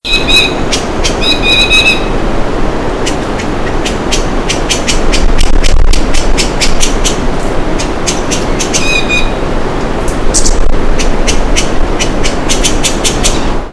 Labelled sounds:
Red-crowned Ant Tanager (Habia rubica)
- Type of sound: song
- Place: Estação Ecológica Juréia-Itatins, Peruíbe, São Paulo -SP, Brazil
- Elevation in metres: 10